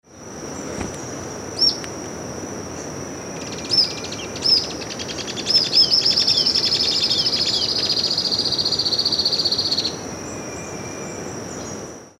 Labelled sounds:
Grey Elaenia (Myiopagis caniceps)
- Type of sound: call, 'cascading' calls, pb
- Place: Jujuy: PN Calilegua: Arroyo del Medio, Argentina
- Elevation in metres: 600
- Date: 2000-02-16 18:05
- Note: Tape ref. A 253-263